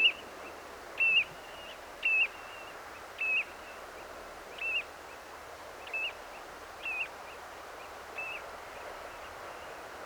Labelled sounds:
Common Ringed Plover (Charadrius hiaticula)
- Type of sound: nocturnal flight call